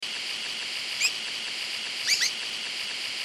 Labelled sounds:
White-throated Spadebill (Platyrinchus mystaceus)
- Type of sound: song
- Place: Viçosa, Minas Gerais, Brazil
- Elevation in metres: 800
- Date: 2012-02-16 08:30